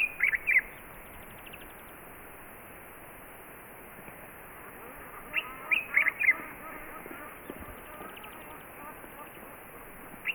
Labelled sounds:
Dark-capped Bulbul (Pycnonotus tricolor)